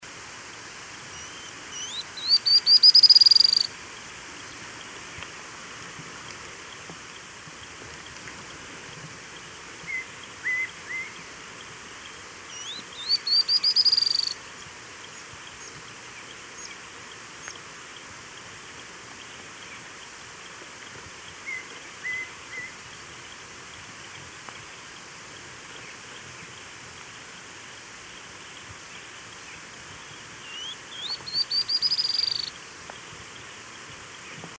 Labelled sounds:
Mouse-colored Thistletail (Asthenes griseomurina)
- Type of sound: song
- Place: Morona-Santiago: Páramo de Matanga, Ecuador
- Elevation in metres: 3300
- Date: 1992-11-14 18:20